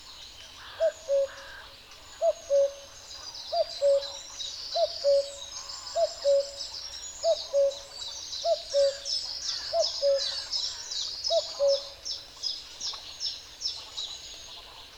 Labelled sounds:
Common Cuckoo (Cuculus canorus)
- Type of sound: song
- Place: Saint-Vigor-d'Ymonville, Seine-Maritime, Normandie, France
- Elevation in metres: 0
- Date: 2019-04-22 07:00